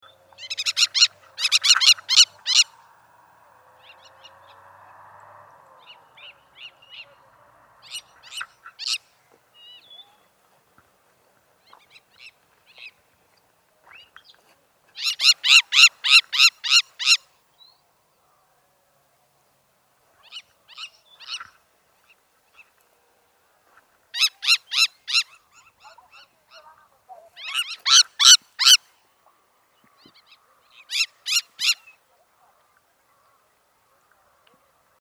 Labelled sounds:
Spot-breasted Lapwing (Vanellus melanocephalus)
- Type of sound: call
- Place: Gaysay Valley, Bale Mnts, Ethiopia
- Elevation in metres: 3100
- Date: 2015-12-12